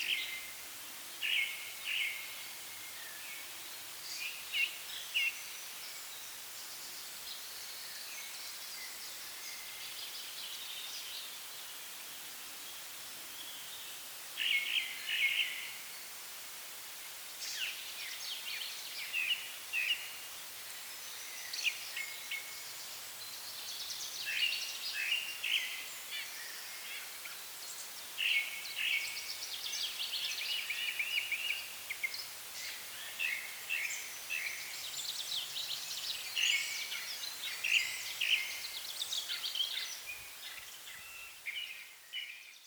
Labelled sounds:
Ring Ouzel (Turdus torquatus)
- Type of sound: song